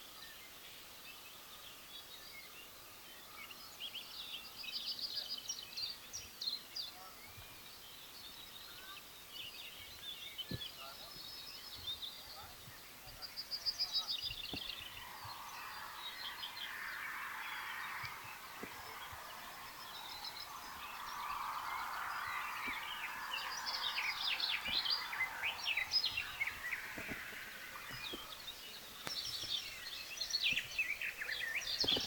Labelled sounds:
Garden Warbler (Sylvia borin)
- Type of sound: song